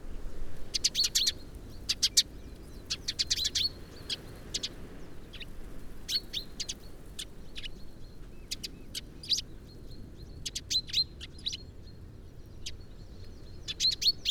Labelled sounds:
Eurasian Tree Sparrow (Passer montanus)
- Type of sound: call
- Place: Ryedale District (near Helperthorpe), North Yorkshire, England, United Kingdom
- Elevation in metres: 80
- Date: 2018-01-27 08:09